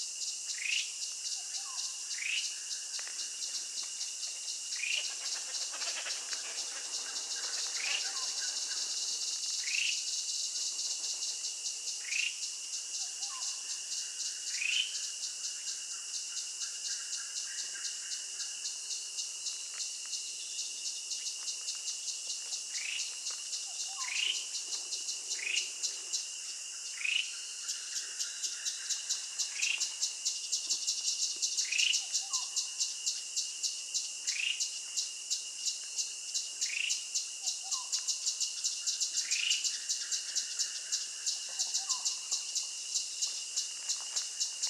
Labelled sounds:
Plain Greenbul (Eurillas curvirostris)
- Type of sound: song
- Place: Ankasa, Ghana
- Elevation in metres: 70
- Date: 2023-01-03 14:00